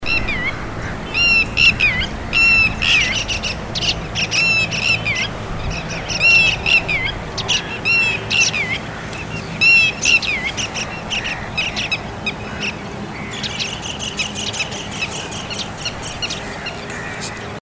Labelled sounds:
Red-wattled Lapwing (Vanellus indicus)
- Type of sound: call
- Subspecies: indicus
- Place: Sultanpur Bird Sanctuary, India
- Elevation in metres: 600
- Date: 2011-03-06
- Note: Along the edge of the Jheel